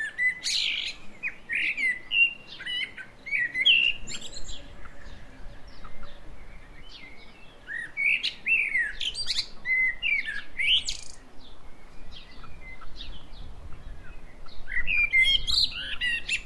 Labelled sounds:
Common Blackbird (Turdus merula)
- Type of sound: song